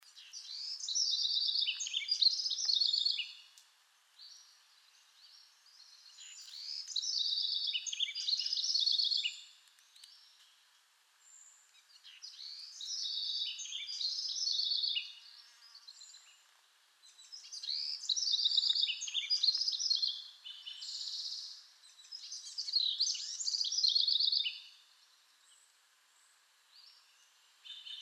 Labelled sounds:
House Wren (Troglodytes aedon)
- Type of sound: song
- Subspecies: cahooni
- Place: Mesa El Campanero, Yécora, Sonora, Mexico
- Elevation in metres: 1900
- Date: 2018-07-28 10:25
- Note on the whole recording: different from any recorded before (no 4 on this date)